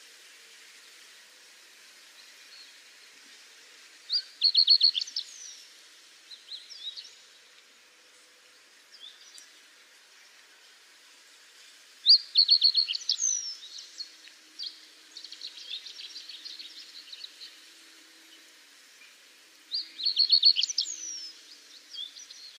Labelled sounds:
Common Reed Bunting (Emberiza schoeniclus)
- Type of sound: song